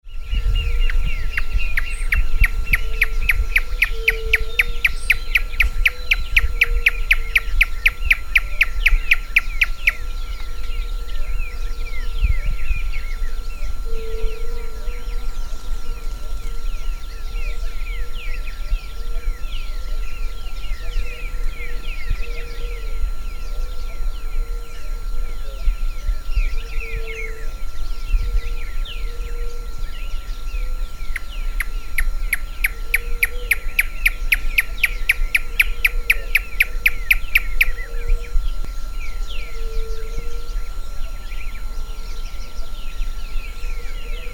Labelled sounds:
Maranon Crescentchest (Melanopareia maranonica)
- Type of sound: song
- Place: Gotas de Agua, Jaen, Cajamarca, Peru
- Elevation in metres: 800
- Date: 2011-01-02 7:15
- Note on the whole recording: No notes, so time approximate. After playback, seen